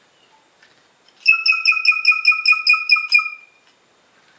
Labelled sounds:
White-naped Jay (Cyanocorax cyanopogon)
- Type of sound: song
- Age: adult
- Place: Santa Rita do Novo Destino, Goiás, Chácara Jayrson, Brazil
- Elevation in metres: 500
- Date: 2020-06-24 12:43